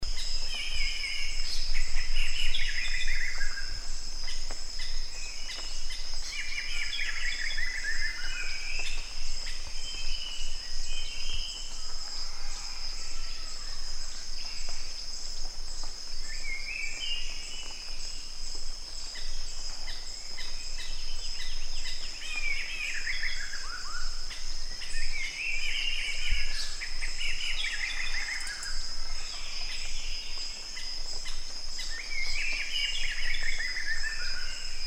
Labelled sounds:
Northern Golden Bulbul (Hypsipetes longirostris)
- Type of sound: flight call, song, song & flight calls
- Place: Palau Batudaka, Togian Islands, nr Taningkola, Indonesia
- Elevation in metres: 30
- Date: 2011-06-20 09:30